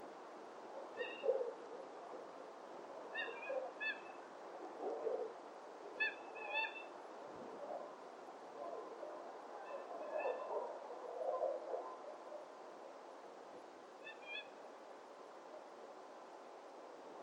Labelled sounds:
Eurasian Coot (Fulica atra)
- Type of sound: nocturnal flight call
- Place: Gent, Oost-Vlaanderen, Vlaanderen, Belgium
- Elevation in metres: 10
- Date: 2020-03-28 03:16
- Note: Is Fulica atra correct? Thank you